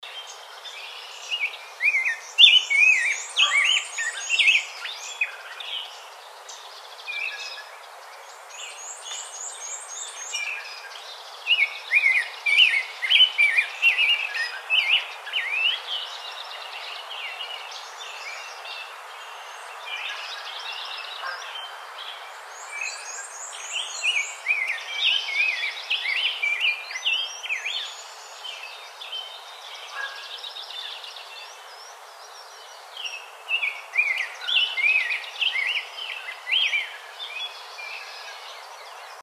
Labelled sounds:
Rose-breasted Grosbeak (Pheucticus ludovicianus)
- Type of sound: song
- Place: Elsen's Hill, DuPage County, Illinois, United States
- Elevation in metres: 240
- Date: 2016-05-05 07:01